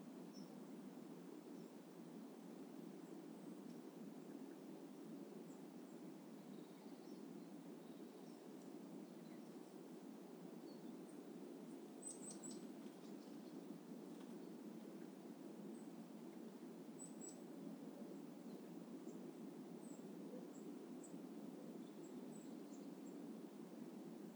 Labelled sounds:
Marsh Tit (Poecile palustris)